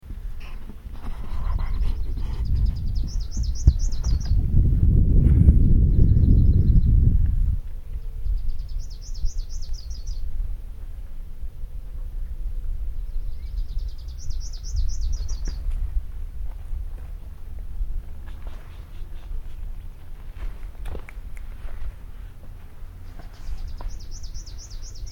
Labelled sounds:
Rufous-capped Warbler (Basileuterus rufifrons)
- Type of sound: song
- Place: Tuxpan, Jalisco, Mexico
- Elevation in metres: 3400
- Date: 2019-03-31 10:00